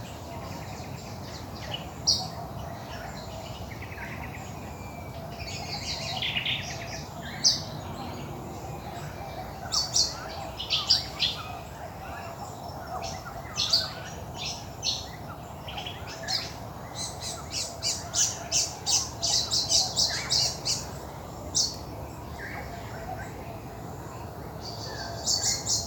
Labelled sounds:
Red-headed Myzomela (Myzomela erythrocephala)